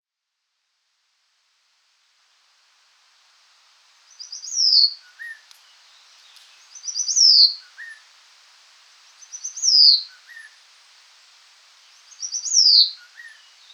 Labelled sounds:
White-breasted Wood Wren (Henicorhina leucosticta)
- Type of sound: song
- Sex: male
- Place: Hotel Tinamú Birding Nature Reserve, Colombia
- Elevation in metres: 1200
- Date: 2022-07-09 14:32